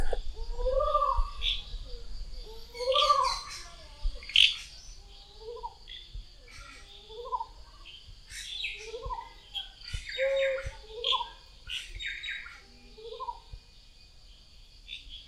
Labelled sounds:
Mottled Wood Owl (Strix ocellata)
- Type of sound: call
- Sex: female, male
- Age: adult
- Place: Kodassery, Thrissur, Kerala, India
- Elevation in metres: 30
- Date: 2021-08-15 18:30
- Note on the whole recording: Can hear this call every day from the roosting site